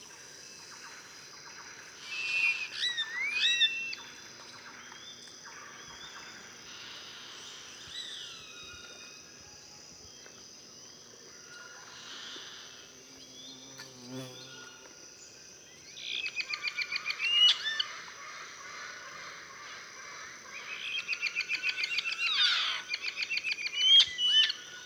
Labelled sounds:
Red-fan Parrot (Deroptyus accipitrinus)
- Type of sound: call
- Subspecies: fuscifrons
- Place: Parque Nacional da Amazonia, Itaituba, State of Pará, Brazil
- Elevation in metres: 100
- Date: 2023-06-16 07:00